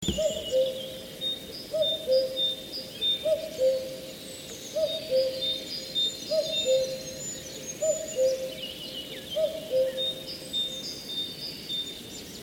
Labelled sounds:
Common Cuckoo (Cuculus canorus)
- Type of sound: song
- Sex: male
- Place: Ruotila, Kouvola, Kymenlaakso, Finland
- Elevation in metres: 40
- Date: 2015-06-03 03:57